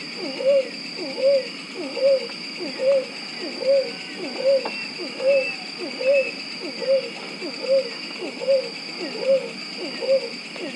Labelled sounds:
Brown Hawk-Owl (Ninox scutulata)
- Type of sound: call